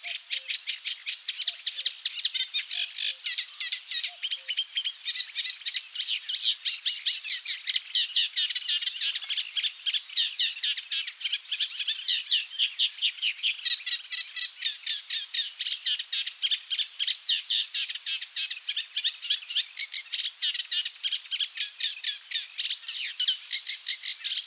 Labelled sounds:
Eurasian Reed Warbler (Acrocephalus scirpaceus)
- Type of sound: song